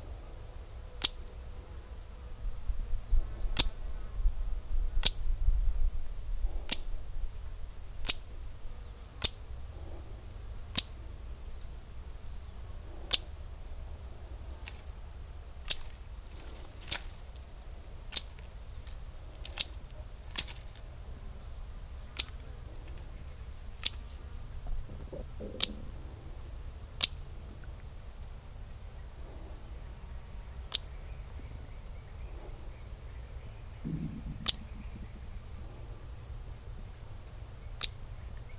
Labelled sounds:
New Zealand Fernbird (Poodytes punctatus)
- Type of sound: call